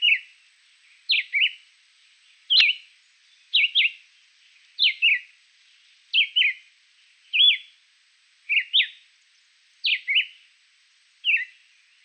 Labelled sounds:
Yucatan Vireo (Vireo magister)
- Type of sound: song